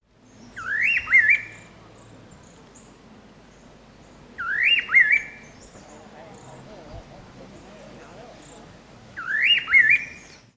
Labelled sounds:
Silver-eared Laughingthrush (Trochalopteron melanostigma)
- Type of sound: call
- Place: Doi Inthanon National Park, Summit, Thailand
- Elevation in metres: 2500
- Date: 2011-12-16 06:00